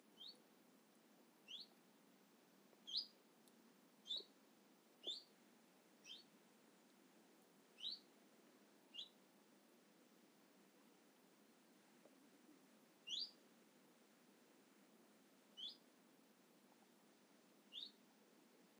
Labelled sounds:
Common Chiffchaff (Phylloscopus collybita)
- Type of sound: call
- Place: Oder-Spree (near Spreenhagen), Brandenburg, Germany
- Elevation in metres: 40
- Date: 2020-09-13 06:26